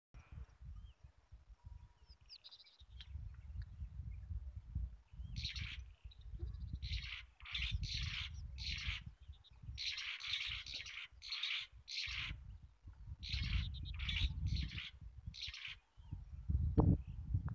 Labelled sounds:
Long-tailed Fiscal (Lanius cabanisi)
- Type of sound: call
- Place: kwakilusu, oloitoktok, Kenya
- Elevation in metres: 1400
- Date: 2017-11-24 11:34
- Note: a group of four birds in mutual greeting ceremony